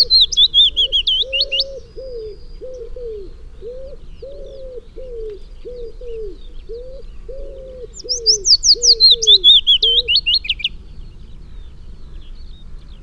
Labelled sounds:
Willow Warbler (Phylloscopus trochilus)
- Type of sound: song